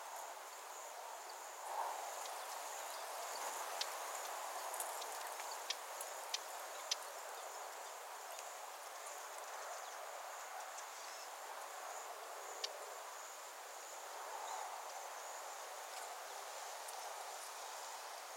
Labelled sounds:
Upcher's Warbler (Hippolais languida)
- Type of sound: call